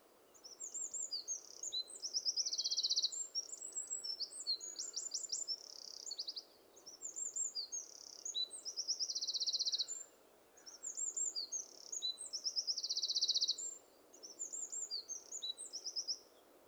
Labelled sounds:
Eurasian Wren (Troglodytes troglodytes)
- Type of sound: song
- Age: adult
- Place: Quiroga (near Moreda), Lugo, Galicia, Spain
- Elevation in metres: 950
- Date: 2024-04-07 09:00